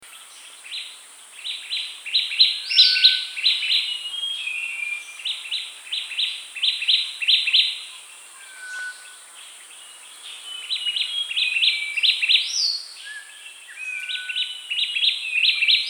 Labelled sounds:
Evergreen Forest Warbler (Bradypterus lopezi)
- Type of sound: song
- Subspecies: granti
- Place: Chowo Forest patch, Nyika NP, Malawi
- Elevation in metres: 2200
- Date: 2015-12-02 11:04